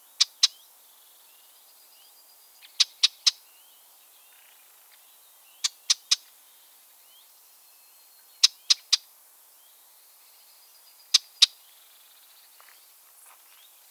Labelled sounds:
Red-backed Shrike (Lanius collurio)